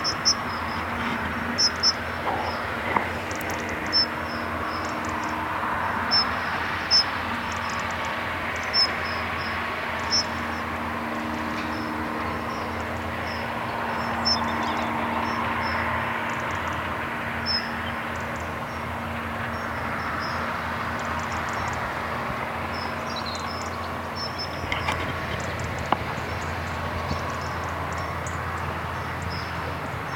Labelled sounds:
Dunnock (Prunella modularis)
- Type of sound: call
- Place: Cork, County Cork, Ireland
- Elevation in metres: 10
- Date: 2017-12-01 14:00